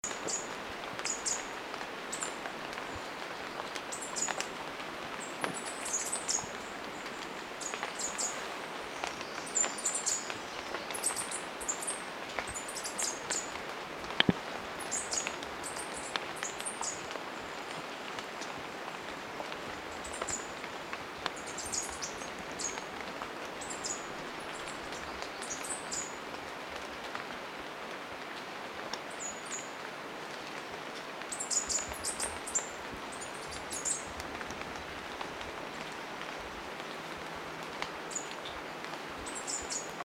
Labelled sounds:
Black-cheeked Warbler (Basileuterus melanogenys)
- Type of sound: call
- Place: Copey, Dota, San José, Costa Rica
- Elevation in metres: 2400
- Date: 2019-07-25 16:00